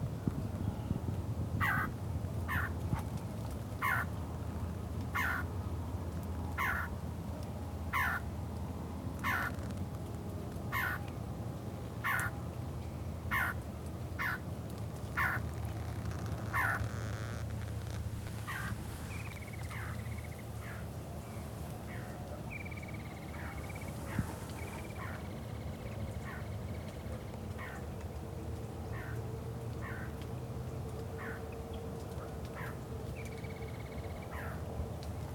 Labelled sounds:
Planalto Slaty Antshrike (Thamnophilus pelzelni)
- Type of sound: call